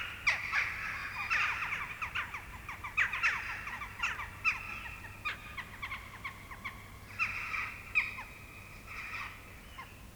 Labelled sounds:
Western Jackdaw (Coloeus monedula)
- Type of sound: call